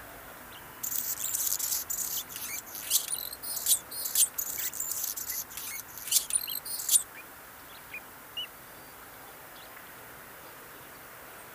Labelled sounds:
Anna's Hummingbird (Calypte anna)
- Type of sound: song